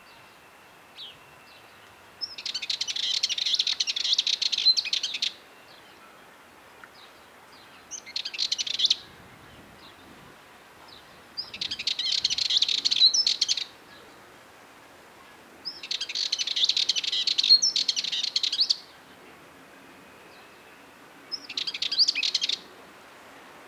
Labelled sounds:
Sardinian Warbler (Curruca melanocephala)
- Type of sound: song